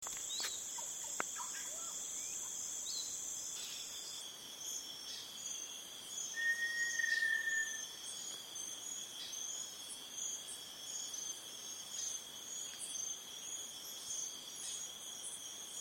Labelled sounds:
Little Tinamou (Crypturellus soui)
- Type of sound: song
- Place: Vegachí, Antioquia, Colombia
- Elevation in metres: 850
- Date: 2016-03-07 06:00
- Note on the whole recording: A solitary individual was heard on forest edge. Recording distance was aprox 15 meters